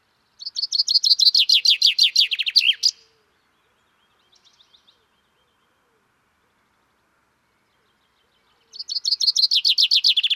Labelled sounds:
Common Chaffinch (Fringilla coelebs)
- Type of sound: song